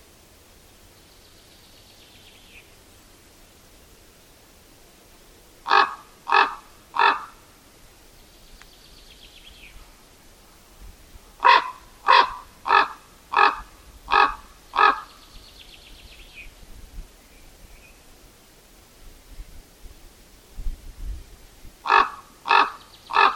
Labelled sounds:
Northern Raven (Corvus corax)
- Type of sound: call